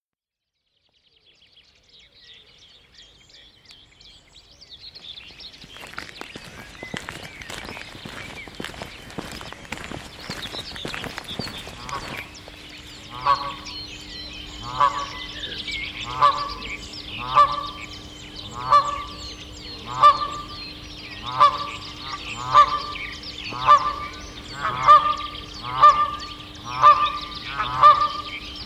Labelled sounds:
Canada Goose (Branta canadensis)
- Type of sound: song
- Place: Berlin, Berlin, Germany
- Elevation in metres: 70
- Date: 2015-02-01 00:00
- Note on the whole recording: DUET